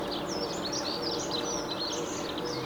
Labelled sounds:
Dunnock (Prunella modularis)
- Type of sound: song
- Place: Gedser, Danmarksgade, Denmark
- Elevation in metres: 8
- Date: 2017-05-19 06:40